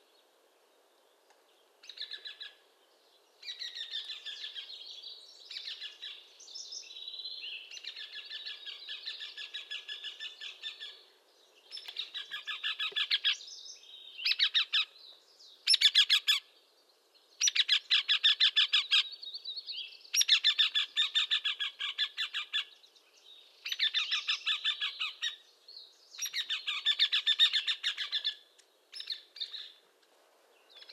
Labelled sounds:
Hairy Woodpecker (Leuconotopicus villosus)
- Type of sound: alarm call